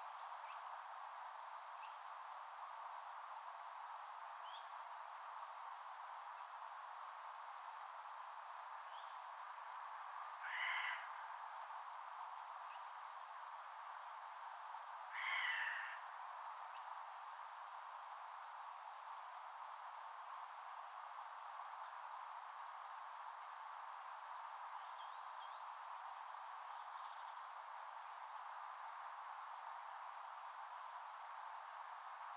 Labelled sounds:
Eurasian Jay (Garrulus glandarius)
- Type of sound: call